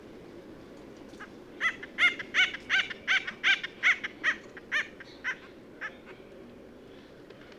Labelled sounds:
Acorn Woodpecker (Melanerpes formicivorus)
- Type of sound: call
- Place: Pinnacles National Park, San Benito County, California, United States
- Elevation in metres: 320
- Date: 2014-11-27 14:00